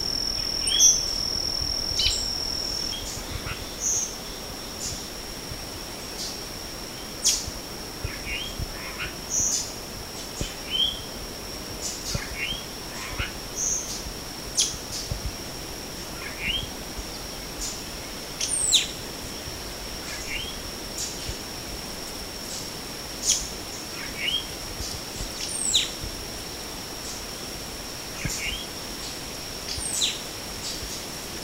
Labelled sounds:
Eastern Towhee (Pipilo erythrophthalmus)
- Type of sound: call
- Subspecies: erythrophthalmus
- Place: Cross Mountain, Norris, Tenessee, United States
- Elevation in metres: 100
- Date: 2009-05-21
- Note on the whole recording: An odd collection of buzzy call and 'wink' notes with an occasional 'Churree' thrown in from two birds